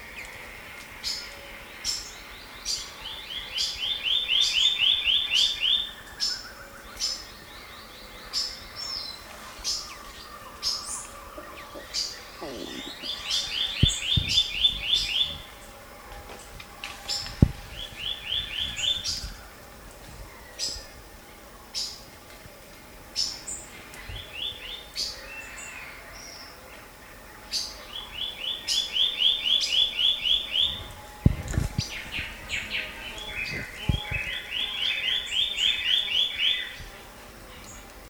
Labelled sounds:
Scrub Greenlet (Hylophilus flavipes)
- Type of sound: song